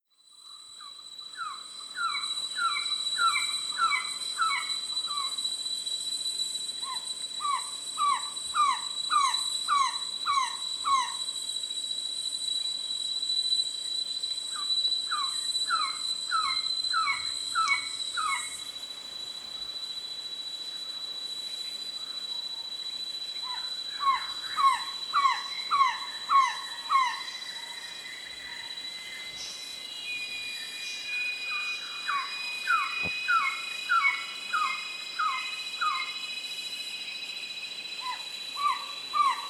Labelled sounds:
Red-naped Trogon (Harpactes kasumba)
- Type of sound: song
- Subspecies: kasumba
- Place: Taman Negara National Park, Malaysia
- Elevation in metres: 110
- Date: 1988-03-01 13:00